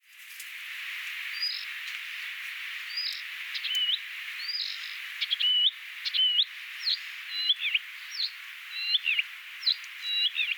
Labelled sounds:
Blyth's Reed Warbler (Acrocephalus dumetorum)
- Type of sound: song
- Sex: male
- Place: Władysławowo, Powiat pucki, Pomorskie, Poland
- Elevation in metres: 0
- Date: 2021-05-30 12:25